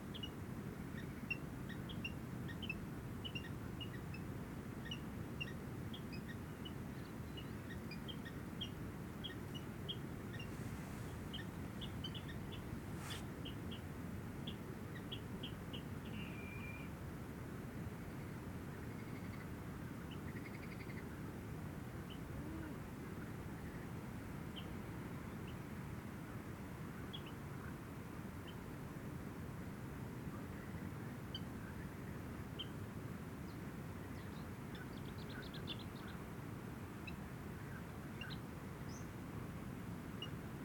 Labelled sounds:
Water Rail (Rallus aquaticus)